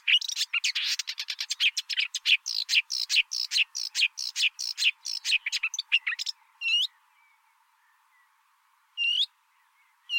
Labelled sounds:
Marsh Warbler (Acrocephalus palustris)
- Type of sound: song